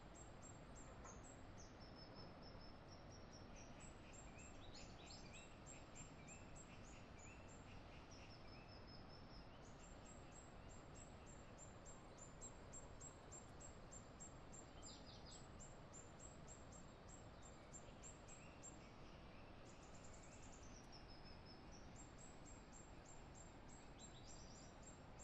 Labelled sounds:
Mrs. Gould's Sunbird (Aethopyga gouldiae)
- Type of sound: call